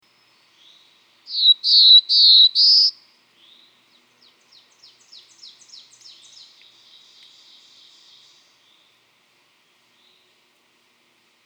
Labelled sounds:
Black-throated Blue Warbler (Setophaga caerulescens)
- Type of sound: song
- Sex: male
- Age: adult
- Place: Lancy Brook Wetlands Brookline / Mason, Hillsborough County, New Hampshire, United States
- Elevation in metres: 110
- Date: 2020-05-23 08:00